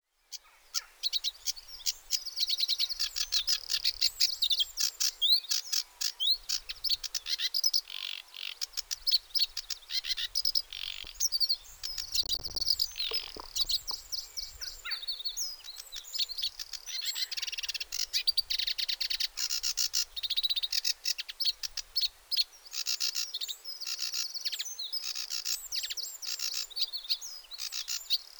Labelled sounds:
Sedge Warbler (Acrocephalus schoenobaenus)
- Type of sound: song
- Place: St Davids, Pembrokeshire, Wales, United Kingdom
- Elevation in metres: 0
- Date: 2022-06-15 06:25